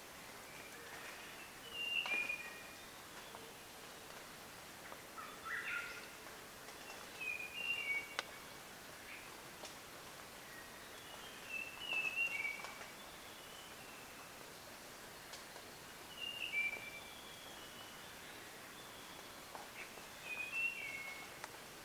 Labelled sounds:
Olive-flanked Ground Robin (Cossypha anomala)
- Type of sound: song